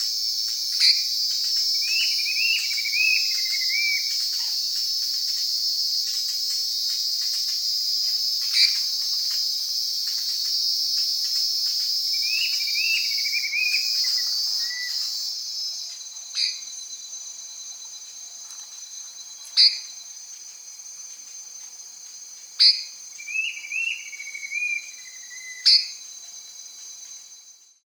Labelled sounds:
Western Woodhaunter (Automolus virgatus)
- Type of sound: call